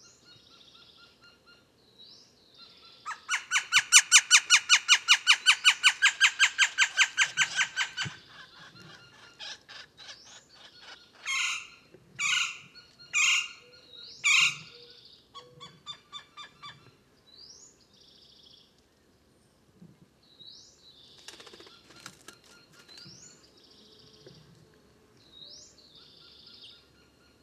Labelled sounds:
Gila Woodpecker (Melanerpes uropygialis)